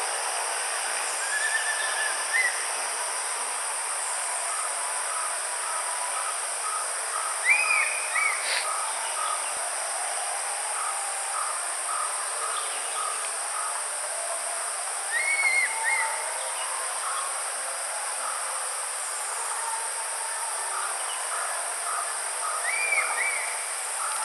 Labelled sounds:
Crested Serpent Eagle (Spilornis cheela)
- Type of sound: flight call